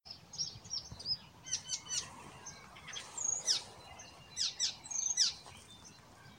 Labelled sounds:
Icterine Warbler (Hippolais icterina)
- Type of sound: song
- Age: adult
- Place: Dragotin, Općina Trnava, Osječko-baranjska županija, Croatia
- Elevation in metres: 130
- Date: 2020-05-11 13:00